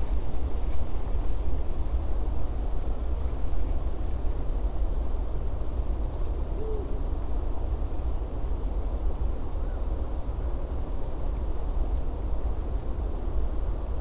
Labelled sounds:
Eurasian Eagle-Owl (Bubo bubo)
- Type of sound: call